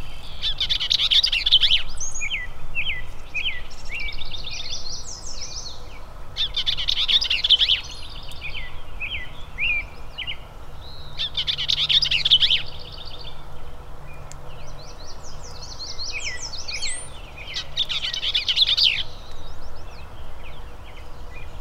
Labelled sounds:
Bell's Vireo (Vireo bellii)
- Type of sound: song